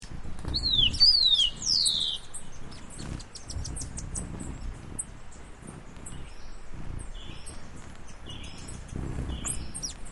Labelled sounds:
Rufous-collared Sparrow (Zonotrichia capensis)
- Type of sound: song
- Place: FUNDEGAR ('Rio Blanco'), Manizales, Caldas, Colombia
- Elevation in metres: 2650
- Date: 2011-01-31 14:47